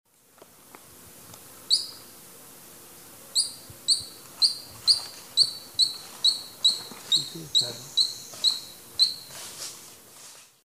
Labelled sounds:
Short-tailed Pygmy Tyrant (Myiornis ecaudatus)
- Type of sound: call, song
- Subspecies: ecaudatus
- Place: San Martín: Morro de Calzada, ca. 15 km E of Rioja, Peru
- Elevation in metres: 1000